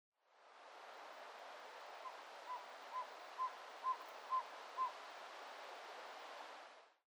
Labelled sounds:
Mountain Pygmy Owl (Glaucidium gnoma)
- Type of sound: song
- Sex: male
- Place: Huachuca Canyon, Ft Huachuca, Arizona, United States
- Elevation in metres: 1700
- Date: 2013-04-24 11:43
- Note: sang from trees that neighbored nest hole with female